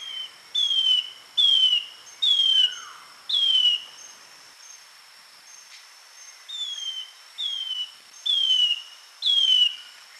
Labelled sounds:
Alagoas Antwren (Myrmotherula snowi)